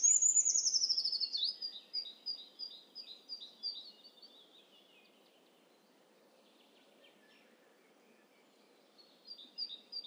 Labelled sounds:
Eurasian Treecreeper (Certhia familiaris)
- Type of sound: song